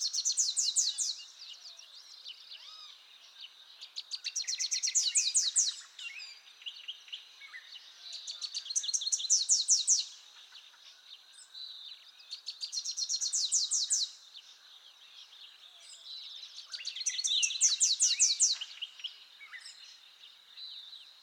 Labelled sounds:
Rufous-capped Warbler (Basileuterus rufifrons)
- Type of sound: song